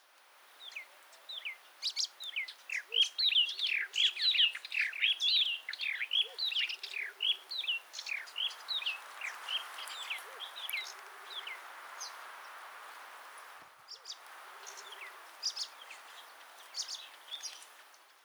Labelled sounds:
Anteater Chat (Myrmecocichla aethiops)
- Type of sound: song
- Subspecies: aethiops
- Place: Les Trois Marigots, Saint-Louis, Senegal
- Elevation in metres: 0
- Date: 2019-04-20 09:30